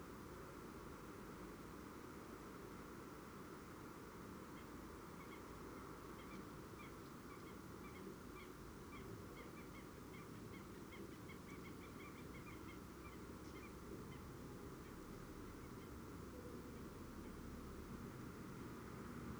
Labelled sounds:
Black-tailed Godwit (Limosa limosa)
- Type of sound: nocturnal flight call
- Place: Arrondissement du Mans (near Le Mans), Sarthe, Pays de la Loire, France
- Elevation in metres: 100
- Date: 2024-03-02 23:30
- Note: Incertain